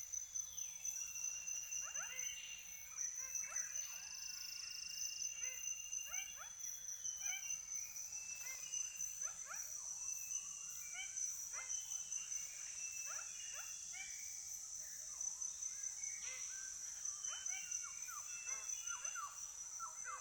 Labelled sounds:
Red Bird-of-paradise (Paradisaea rubra)
- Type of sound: song